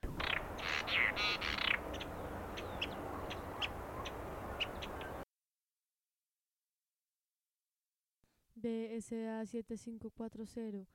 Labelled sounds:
Apolinar's Wren (Cistothorus apolinari)
- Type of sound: song
- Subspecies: apolinari
- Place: Humedal de Tibanica, Bosa, Bogotá D.C., Colombia
- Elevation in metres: 2546
- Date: 2000-06-01